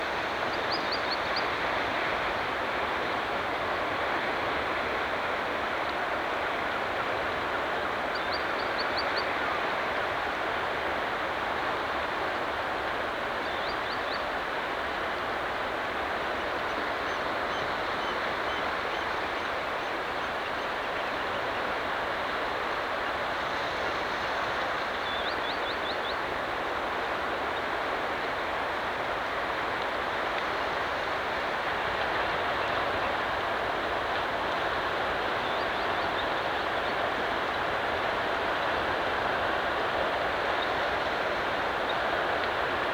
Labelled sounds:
Green Sandpiper (Tringa ochropus)
- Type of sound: nocturnal flight call
- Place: Île-de-Sein, Finistère, Bretagne, France
- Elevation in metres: 0
- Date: 2020-09-02 02:00